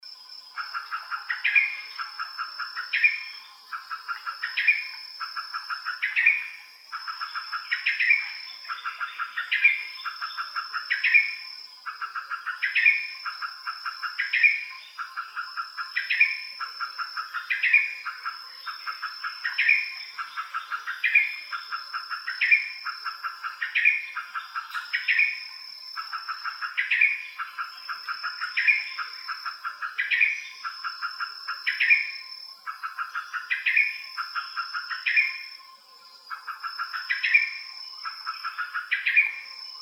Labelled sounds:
Little Greenbul (Eurillas virens)
- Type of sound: call
- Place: Buhoma, Bwindi Impenetrable Forest, Uganda
- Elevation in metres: 1500
- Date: 2015-03-01 10:04